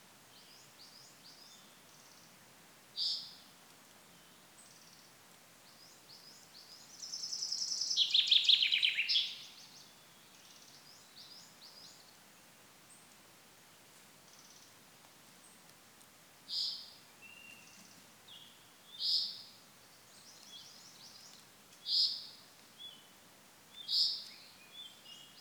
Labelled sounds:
Common Chaffinch (Fringilla coelebs)